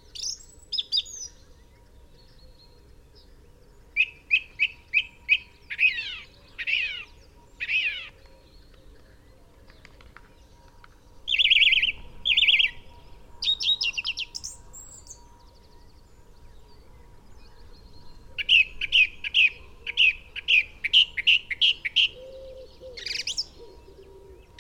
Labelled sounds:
Song Thrush (Turdus philomelos)
- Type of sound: song